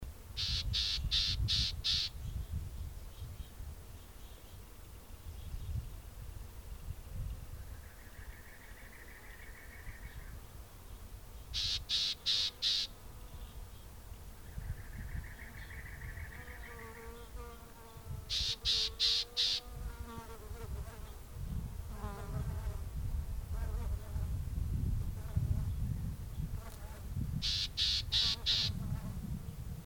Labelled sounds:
Black-tailed Gnatcatcher (Polioptila melanura)
- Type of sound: song
- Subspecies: lucida
- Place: Canon Guadalupe, Sierra Juarez, Baja California, Mexico
- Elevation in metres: 300
- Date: 2008-05-09